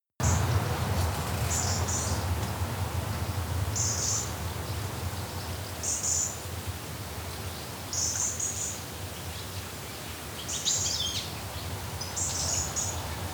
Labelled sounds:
European Robin (Erithacus rubecula)
- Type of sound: call
- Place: Santiago (near Tavira), Tavira, Faro, Portugal
- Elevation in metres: 10
- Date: 2018-10-12 16:52